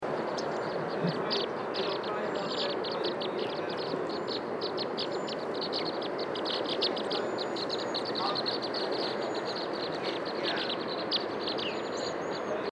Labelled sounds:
Red Crossbill (Loxia curvirostra)
- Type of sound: call
- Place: Sacramento, Sacramento County, California, United States
- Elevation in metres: 10
- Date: 2015-12-11 12:44
- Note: low pass filter sloped 24db/oct from 1000 Hz Several Red Crossbills have been reported here recently (and all over northern CA this winter). These are giving Type 3 calls as they flew just overhead, a flock of about 12 So far, all documented crossbills in this winter irruption in the Central Valley have been Type 3